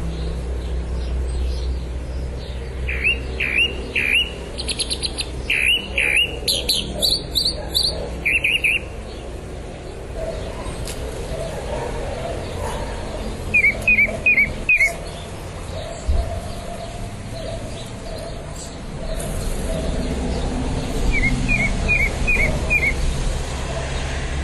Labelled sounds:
Chalk-browed Mockingbird (Mimus saturninus)
- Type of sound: song